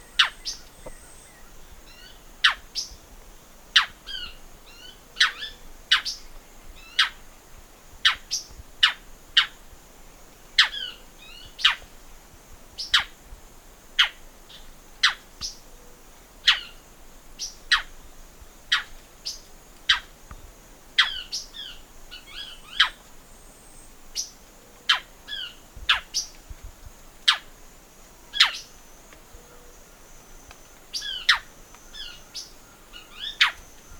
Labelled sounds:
Chestnut-crowned Foliage-gleaner (Automolus rufipileatus)
- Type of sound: call
- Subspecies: consobrinus
- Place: Manú Province, Madre de Dios, Peru
- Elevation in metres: 440
- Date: 2014-08-03 09:00
- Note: "Chuck" call